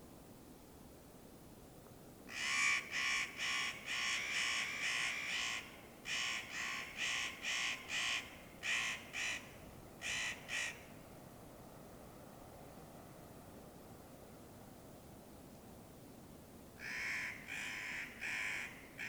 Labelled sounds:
Spotted Nutcracker (Nucifraga caryocatactes)
- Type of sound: call
- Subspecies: caryocatactes
- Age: adult
- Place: Elkšņi, Elkšņu pagasts, Viesīte Municipality, Latvia
- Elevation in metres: 100
- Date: 2021-03-06 09:24